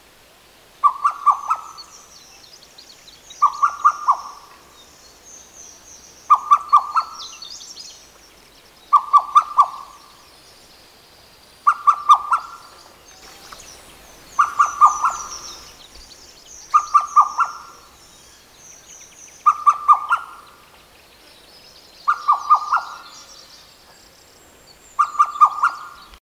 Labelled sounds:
Madagascar Cuckoo (Cuculus rochii)
- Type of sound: song